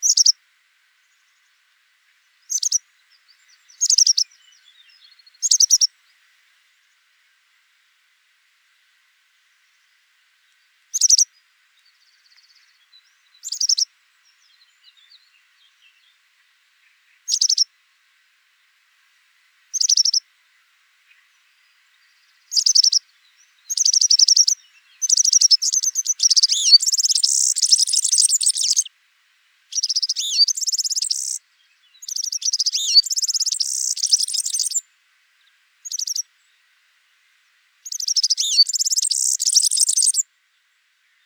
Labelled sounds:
European Serin (Serinus serinus)